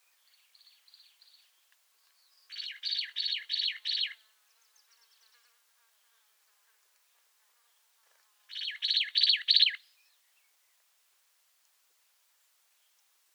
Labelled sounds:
Juniper Titmouse (Baeolophus ridgwayi)